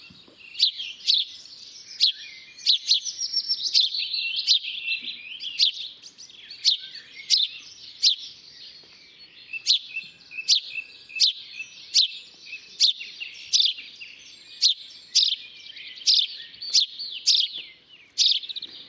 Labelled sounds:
House Sparrow (Passer domesticus)
- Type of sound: call
- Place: Arrondissement d'Abbeville (near Ponthoile), Somme, Hauts-de-France, France
- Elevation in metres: 10
- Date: 2023-04-21 10:00
- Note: Normalized at -6dB, HPF 1000Hz -6dB